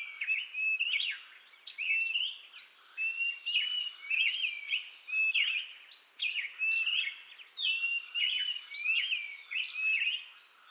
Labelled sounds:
Greater Pewee (Contopus pertinax)
- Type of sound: dawn song